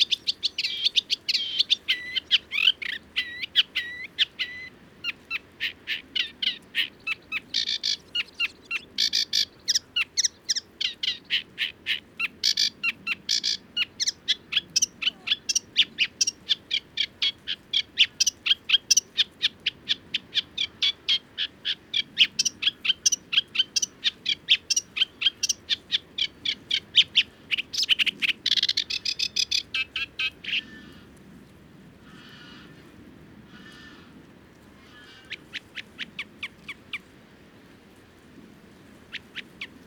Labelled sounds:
Eurasian Reed Warbler (Acrocephalus scirpaceus)
- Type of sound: song